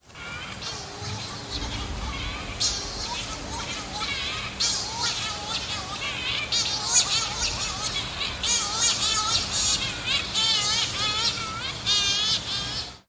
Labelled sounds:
Cory's Shearwater (Calonectris borealis)
- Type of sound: call
- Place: Lajes do Pico, Azores, Portugal
- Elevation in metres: 0
- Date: 2022-07-19 22:00